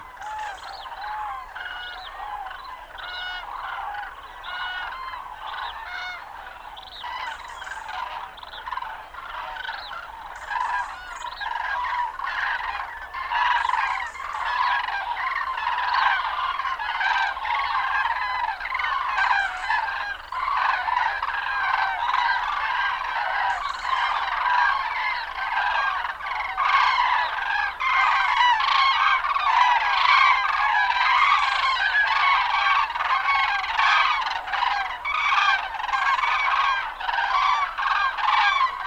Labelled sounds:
Common Crane (Grus grus)
- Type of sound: call
- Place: Campuzan, Hautes-Pyrénées, Occitanie, France
- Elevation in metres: 260
- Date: 2020-01-02 09:56